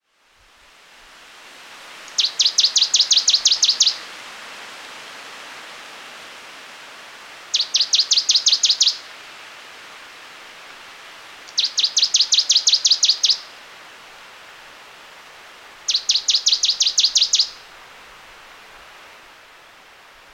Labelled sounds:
Rufescent Prinia (Prinia rufescens)
- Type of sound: song
- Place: Sabsadao Station, Thablan National Park, Thailand
- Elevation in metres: 280
- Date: 2014-07-03 16:00